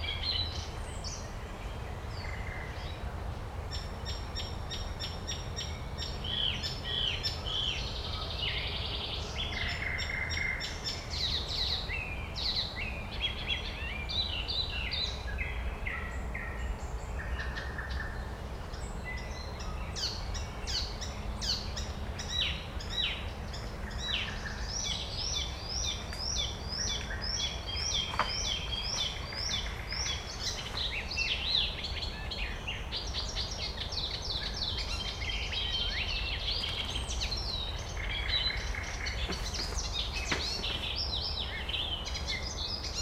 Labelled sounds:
Icterine Warbler (Hippolais icterina)